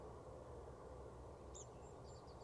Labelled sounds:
Tree Pipit (Anthus trivialis)
- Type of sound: flight call
- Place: Carolles, Manche, Normandie, France
- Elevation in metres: 70
- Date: 2021-09-16 08:00